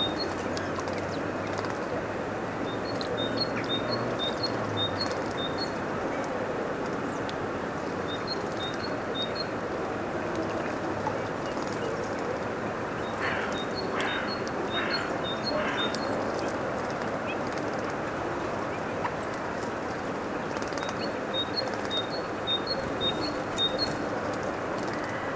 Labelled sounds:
Great Tit (Parus major)
- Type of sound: song